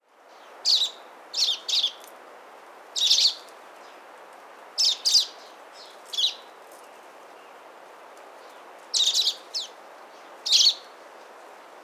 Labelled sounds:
Mauritius Grey White-eye (Zosterops mauritianus)
- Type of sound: call
- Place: Black River Gorges National Park, Plaines Wilhems District, Mauritius
- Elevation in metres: 650
- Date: 2017-10-03 15:30